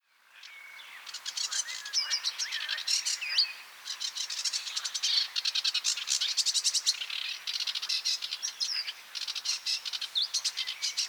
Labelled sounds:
Sedge Warbler (Acrocephalus schoenobaenus)
- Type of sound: song
- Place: Tychy, Tychy, śląskie, Poland
- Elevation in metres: 260
- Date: 2019-05-19 07:45
- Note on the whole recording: City park with ponds, high pass filter 1400 Hz, ZOOM H1